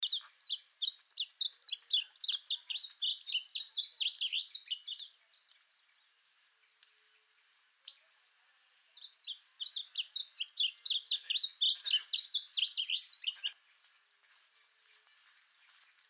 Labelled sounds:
Varied Bunting (Passerina versicolor)
- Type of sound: call, song
- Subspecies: dickeyae
- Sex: male
- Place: Parque La Colorada, Álamos, Sonora, Mexico
- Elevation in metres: 400
- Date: 2018-07-24 18:18
- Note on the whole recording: short-stature, regenerating growth; adult male; scattered calls between songs; individual no 1 recorded on this date